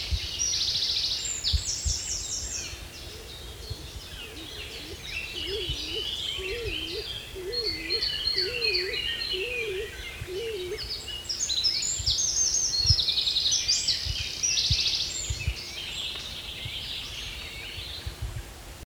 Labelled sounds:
Stock Dove (Columba oenas)
- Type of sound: song